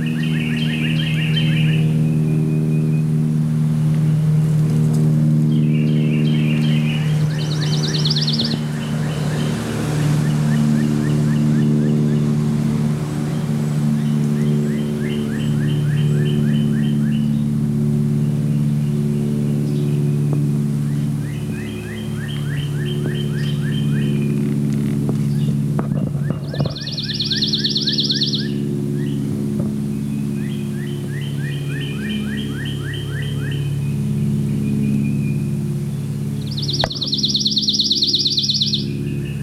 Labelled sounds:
Pine Warbler (Setophaga pinus)
- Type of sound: song